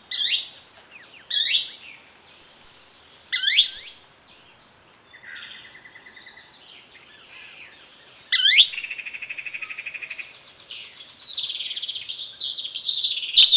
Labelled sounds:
Thick-billed Kingbird (Tyrannus crassirostris)
- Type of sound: call